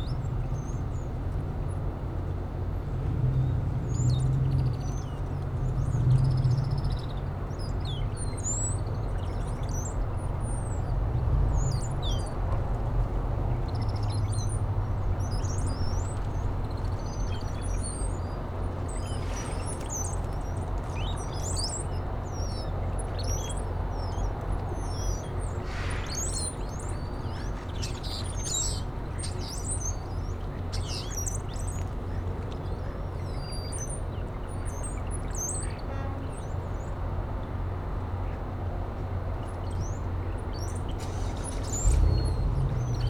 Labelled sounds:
Brown-headed Cowbird (Molothrus ater)